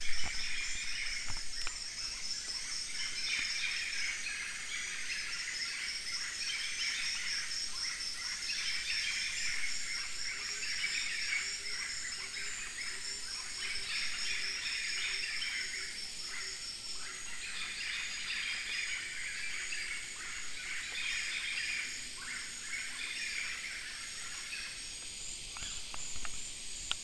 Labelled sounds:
White-fronted Nunbird (Monasa morphoeus)
- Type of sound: song
- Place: Sinchichicta 1, Orellana, Ecuador
- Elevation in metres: 220
- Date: 2014-08-02 11:00
- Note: Terra firme forest Birds singing above of a mist-net, after the attack of Buteogallus schistaceus. One of the Nunbird was in the mist net with Hawk